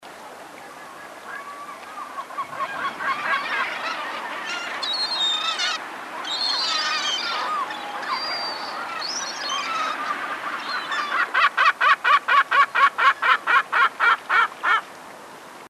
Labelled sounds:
Kelp Gull (Larus dominicanus)
- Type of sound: call
- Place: Puerto Montt city, Llanquihue, Los Lagos, Chile
- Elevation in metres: 2
- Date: 2020-02-24 20:31